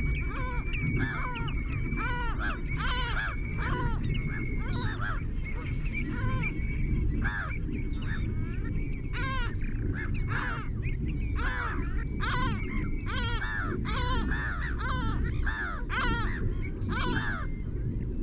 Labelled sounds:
Black-headed Gull (Chroicocephalus ridibundus)
- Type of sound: call